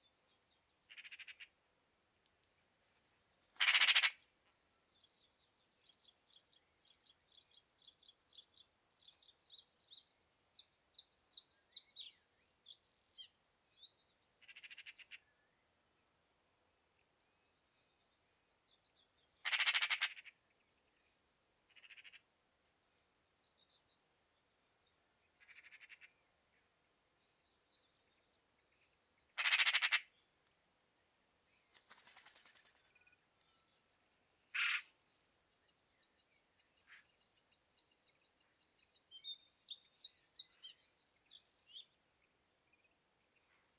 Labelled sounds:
Eurasian Magpie (Pica pica)
- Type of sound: call
- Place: Saint-Amand-les-Eaux, Nord, Hauts-de-France, France
- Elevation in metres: 20
- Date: 2018-07-01 13:30